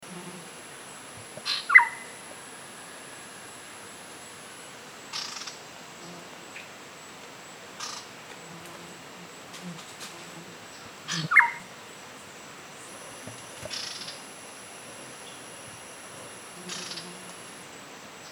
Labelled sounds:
Black-bellied Wren (Pheugopedius fasciatoventris)
- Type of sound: call
- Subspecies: melanogaster
- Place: Esquinas lodge, Piedras Blancas NP, Puntarenas, Costa Rica
- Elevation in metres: 260
- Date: 2016-12-12 08:29